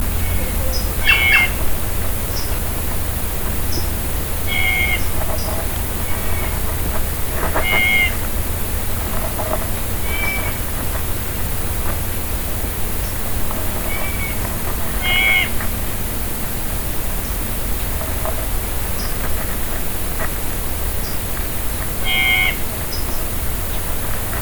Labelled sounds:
Plush-crested Jay (Cyanocorax chrysops)
- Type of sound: call
- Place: Panga Research Station, Minas Gerais, Brazil
- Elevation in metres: 700
- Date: 2011-05-17 11:00